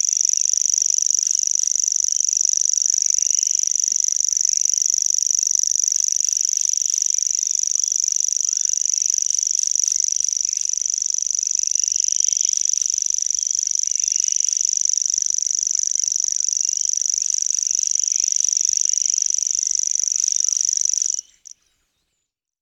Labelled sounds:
Common Grasshopper Warbler (Locustella naevia)
- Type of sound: song